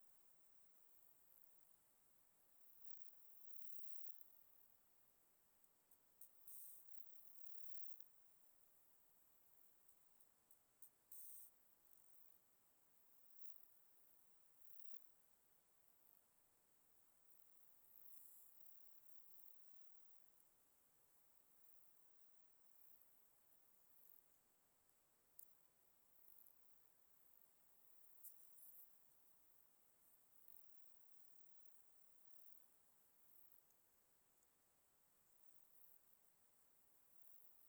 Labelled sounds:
Iberian Bush-cricket (Platycleis iberica)
- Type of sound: calling song